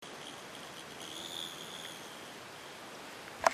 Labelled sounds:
Amethyst Woodstar (Calliphlox amethystina)
- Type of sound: song
- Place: Porto Estrela, Mato Grosso aproximadamente, Brazil
- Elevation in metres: 280
- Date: 2017-08-06 10:00